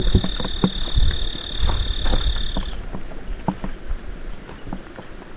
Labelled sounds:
Loja Tapaculo (Scytalopus androstictus)
- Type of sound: song
- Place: Cerro Toledo, Podocarpus NP, Loja, Ecuador
- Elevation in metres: 3100
- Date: 2020-02-04 08:24